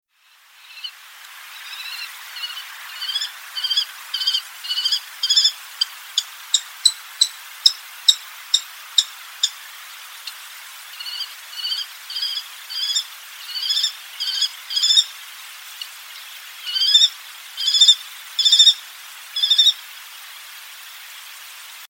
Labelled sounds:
Common Kestrel (Falco tinnunculus)
- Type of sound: call
- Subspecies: tinnunculus
- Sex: male
- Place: Wanstead Flats, London, United Kingdom
- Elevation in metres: 17
- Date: 2010-08-15 10:45